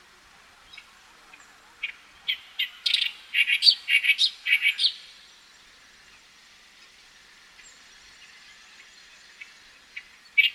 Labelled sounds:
Clamorous Reed Warbler (Acrocephalus stentoreus)